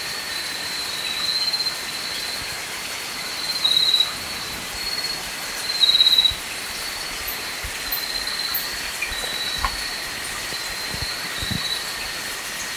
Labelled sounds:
Middle American Screech Owl (Megascops guatemalae)